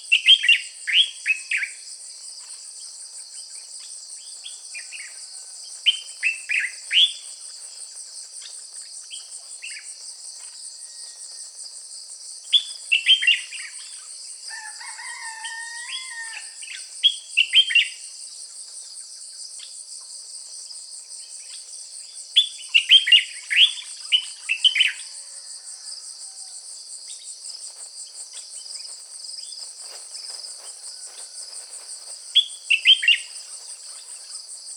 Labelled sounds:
Common Bulbul (Pycnonotus barbatus)
- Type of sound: song